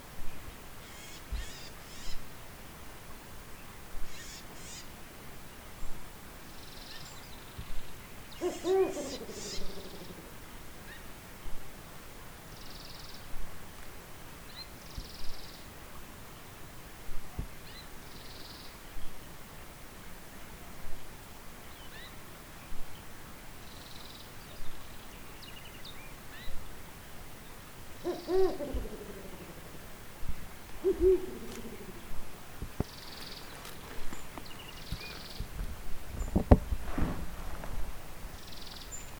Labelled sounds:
Lesser Horned Owl (Bubo magellanicus)
- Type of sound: song